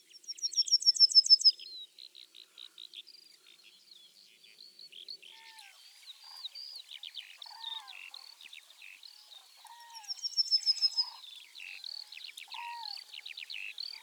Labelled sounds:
Yellowhammer (Emberiza citrinella)
- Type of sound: song